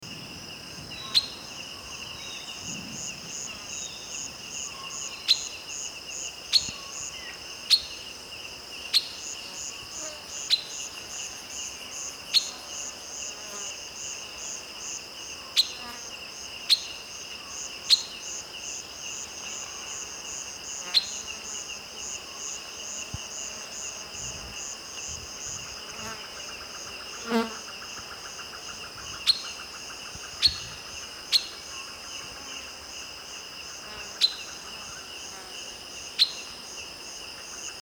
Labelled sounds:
Black-necked Weaver (Ploceus nigricollis)
- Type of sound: call
- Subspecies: nigricollis
- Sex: female
- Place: Zimmerman Plot, Kakamega Forest, Kenya
- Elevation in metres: 1600
- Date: 2017-03-29 17:00